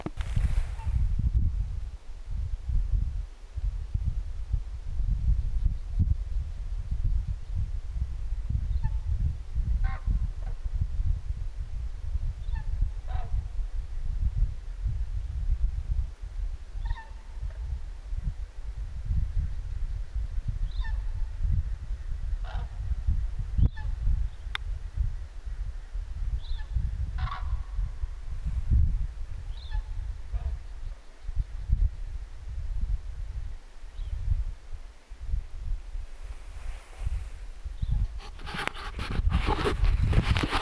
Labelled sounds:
Common Crane (Grus grus)
- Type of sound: nocturnal flight call
- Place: Gmina Platerówka (near Lesna), lubański, Dolnośląskie, Poland
- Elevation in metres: 340
- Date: 2021-03-02 20:00
- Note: Flying low over the coniferous forest in complete darkness